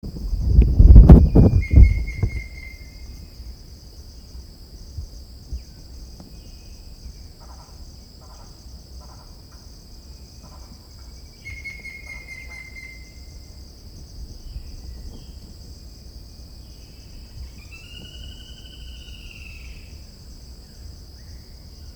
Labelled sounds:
Grey-headed Woodpecker (Picus canus)
- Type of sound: song
- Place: Chitwan National Park, Nepal
- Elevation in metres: 200
- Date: 2019-05-01 9:33